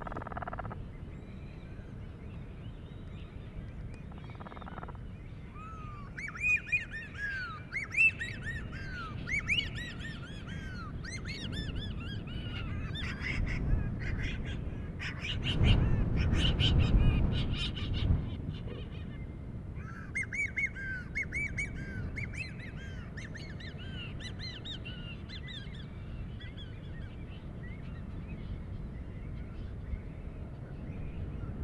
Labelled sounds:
Cape Verde Storm Petrel (Hydrobates jabejabe)
- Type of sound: song